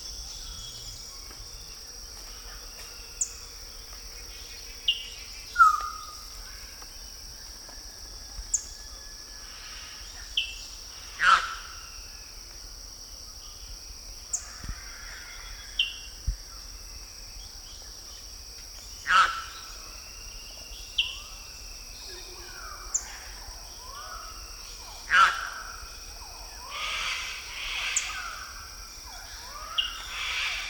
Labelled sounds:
Trumpet Manucode (Phonygammus keraudrenii)